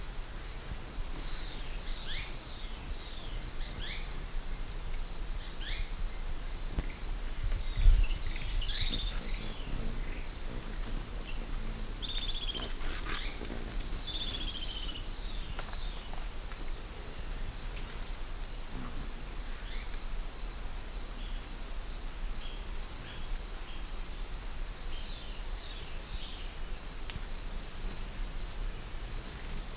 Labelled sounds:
White-booted Racket-tail (Ocreatus underwoodii)
- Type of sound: song
- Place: Parque Regional Barbas-Bremen, Filandia, Quindio. Sector Bremen-La Popa, Colombia
- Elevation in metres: 1800
- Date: 2007-11-05 07:35
- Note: OHM002A 2159. Borde de bosque. 20m del mic. Bosque montano bajo. Vocalización natural